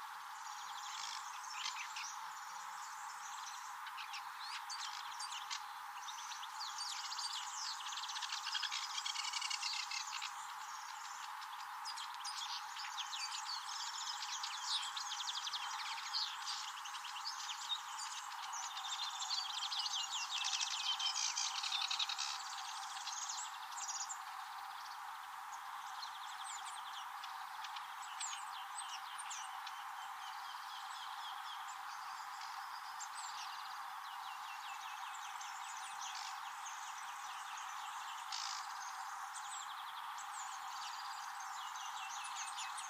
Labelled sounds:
Sedge Warbler (Acrocephalus schoenobaenus)